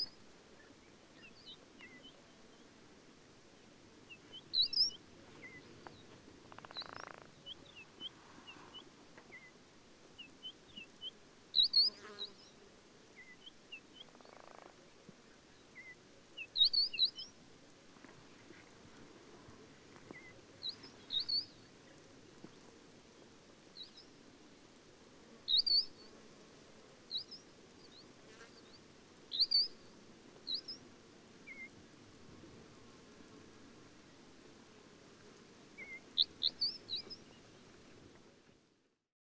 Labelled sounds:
Rufous-naped Lark (Mirafra africana)